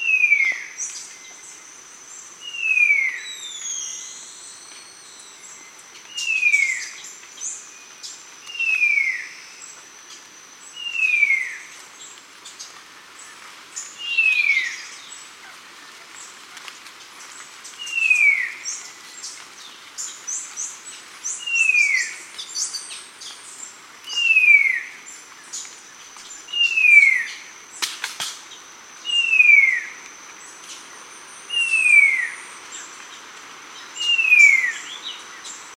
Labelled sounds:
Slaty-capped Shrike-Vireo (Vireolanius leucotis)
- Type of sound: song